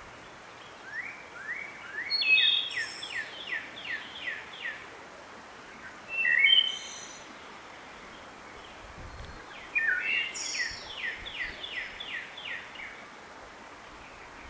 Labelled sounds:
Wood Thrush (Hylocichla mustelina)
- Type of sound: song